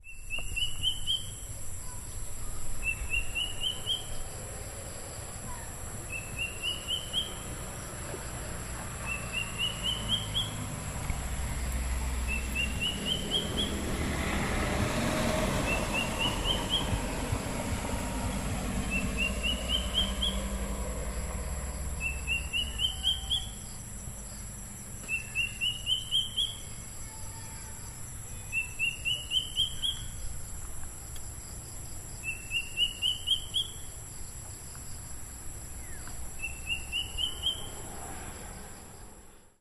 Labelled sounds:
Square-tailed Drongo-Cuckoo (Surniculus lugubris)
- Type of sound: song
- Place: Near Sabang, Palawan, Philippines
- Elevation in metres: 90
- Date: 2014-07-23 17:00
- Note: Heard and flew in to tape, to call from exposed perched right overhead